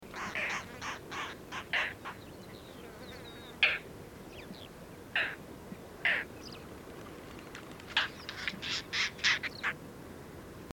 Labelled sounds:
Indian Roller (Coracias benghalensis)
- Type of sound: call
- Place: Sohar Sun Farm, Oman
- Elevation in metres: 0
- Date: 2010-01-25 10:00